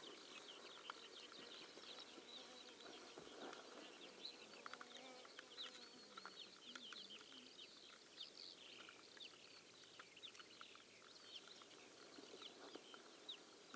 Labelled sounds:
Isabelline Wheatear (Oenanthe isabellina)